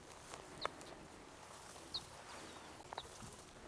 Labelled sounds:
Cretzschmar's Bunting (Emberiza caesia)
- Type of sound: call, flight call
- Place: Safawi, Al-Badiah Ash-Shamaliyah District, Mafraq Governorate, Jordan
- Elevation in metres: 700
- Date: 2023-04-03 09:30